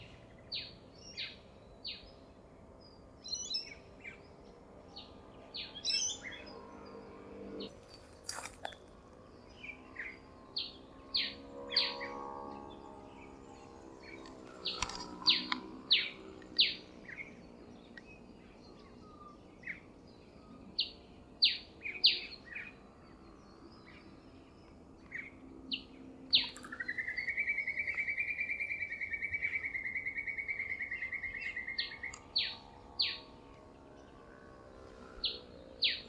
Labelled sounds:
Eastern Yellow Robin (Eopsaltria australis)
- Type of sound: call
- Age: adult
- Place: Minnippi Wetlands, Brisbane, Australia
- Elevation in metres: 0
- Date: 2021-06-13 08:30
- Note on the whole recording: Bird calling from thick cover, some noise reduction applied through Audacity to remove background model airplane noise